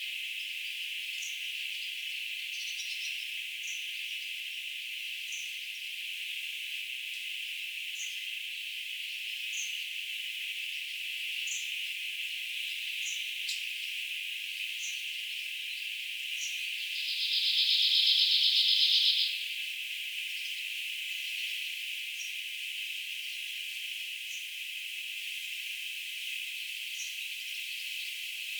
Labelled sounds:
Arctic Warbler (Phylloscopus borealis)
- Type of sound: song